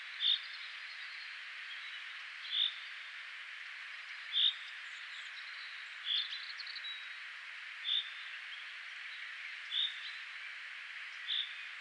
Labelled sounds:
Common Chaffinch (Fringilla coelebs)
- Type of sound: call
- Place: Pont sur le route de Mas Cabardès (near Les Ilhes), Aude, Occitanie, France
- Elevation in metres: 300
- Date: 2023-04-06 20:00